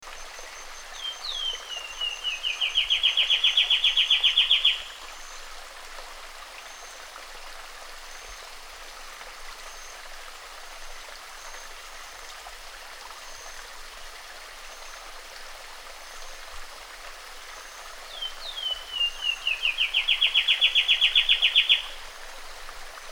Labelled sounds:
Riverbank Warbler (Myiothlypis rivularis)
- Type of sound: canto
- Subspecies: mesoleuca
- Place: FLONA de Carajás, Parauapebas-PA, Pará, Brazil
- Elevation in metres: 400
- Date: 2014-07-17 09:50